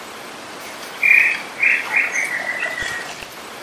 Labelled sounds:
Tataupa Tinamou (Crypturellus tataupa)
- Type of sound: song
- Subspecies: lepidotus
- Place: Araripe, Ceara, Brazil
- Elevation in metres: 800
- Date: 2019-01-06 9:02